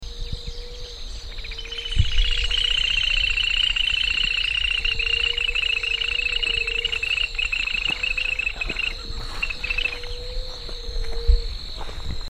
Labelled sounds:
Krattrikse (Laterallus viridis)
- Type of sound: song
- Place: Peru Juan Guerra, San Martin, Peru
- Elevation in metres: 350
- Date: 2006-09-27 07:00